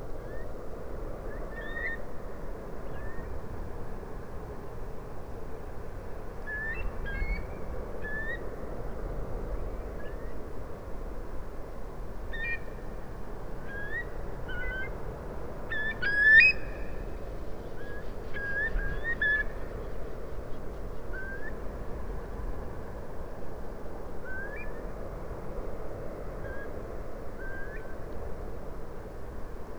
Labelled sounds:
Eurasian Curlew (Numenius arquata)
- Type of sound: flight call
- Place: Tacumshin Lake (East End), County Wexford, Ireland
- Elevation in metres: 0
- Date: 2023-12-01 20:30
- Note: Nocturnal. Passing bird, wingbeats